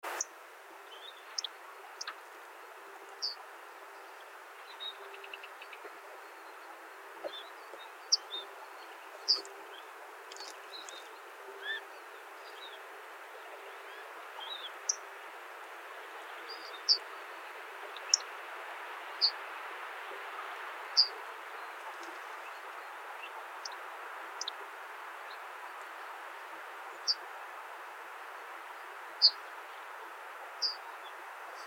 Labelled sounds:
Yellowhammer (Emberiza citrinella)
- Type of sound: call
- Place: East of AWO-Wohnheim, Haunstetten Ost - & here Augsburger Stadtwald, Germany
- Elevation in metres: 500
- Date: 2018-01-11 10:00